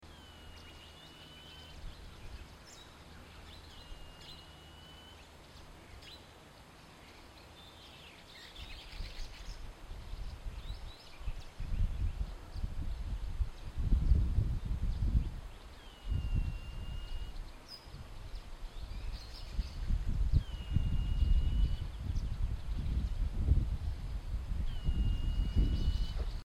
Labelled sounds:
Diamond Firetail (Stagonopleura guttata)
- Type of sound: call
- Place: Eynesbury, Victoria, Australia
- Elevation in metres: 100
- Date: 2014-10-25 15:00
- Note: A bird calling from long grass and fallen branches. I was looking right at where the call was coming from but couldn't see it. This call was originally put up as a mystery and was identified as Diamond Firetail